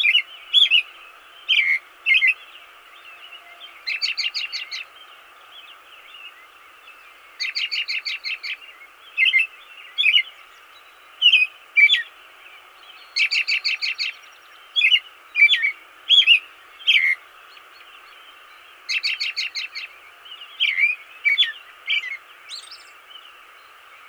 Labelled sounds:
American Robin (Turdus migratorius)